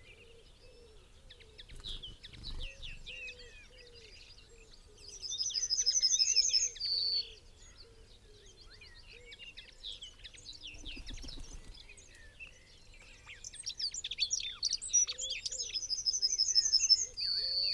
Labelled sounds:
Yellowhammer (Emberiza citrinella)
- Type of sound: song